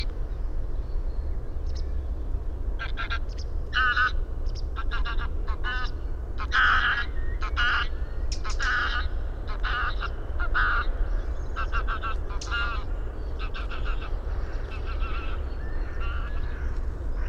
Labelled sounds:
Greylag Goose (Anser anser)
- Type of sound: flight call
- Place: Ireland, Cork, County Cork
- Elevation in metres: 70
- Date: 2021-03-08 8:00